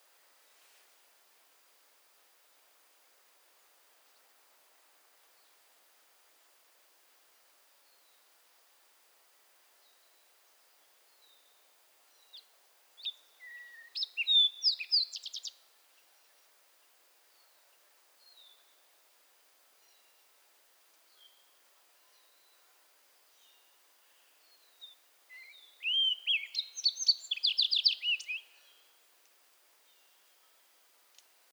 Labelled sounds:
Thick-billed Fox Sparrow (Passerella megarhyncha)
- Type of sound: song